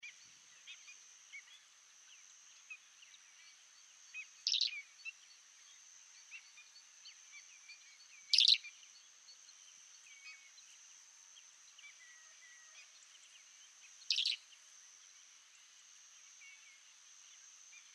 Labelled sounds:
Asian Short-toed Lark (Alaudala cheleensis)
- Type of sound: call
- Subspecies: cheleensis
- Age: adult
- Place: Nanpu, Luannan, Tangshan Shi, Hebei Sheng, China
- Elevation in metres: 0
- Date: 2018-07-06 05:00
- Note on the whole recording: Calls from a bird running on the ground